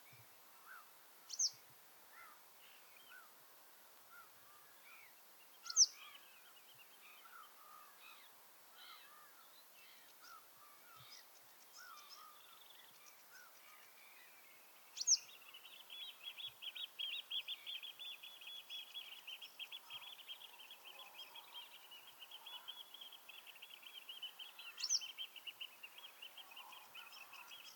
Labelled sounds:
Western Yellow Wagtail (Motacilla flava)
- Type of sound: call